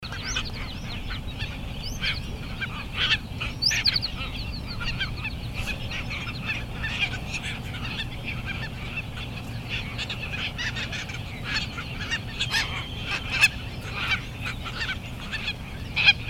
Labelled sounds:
Red-tailed Tropicbird (Phaethon rubricauda)
- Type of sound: call, flight call
- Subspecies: rubricauda
- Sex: female, male
- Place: Sand Island Midway Atoll, United States
- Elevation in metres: 10
- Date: 2012-03-14 13:25
- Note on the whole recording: Group of birds flying and displaying ... open mics ... windblast